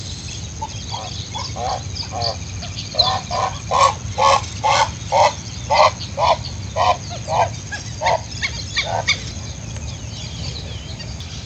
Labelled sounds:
Cocoi Heron (Ardea cocoi)
- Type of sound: call, song
- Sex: male
- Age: adult
- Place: Santa Rita do Novo Destino, Goiás, Chácara Jayrson, Brazil
- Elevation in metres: 500
- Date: 2020-06-09 9:23